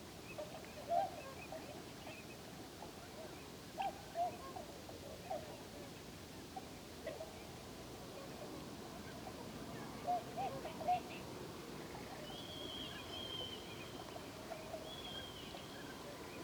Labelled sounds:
Tundra Swan (Cygnus columbianus)
- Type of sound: song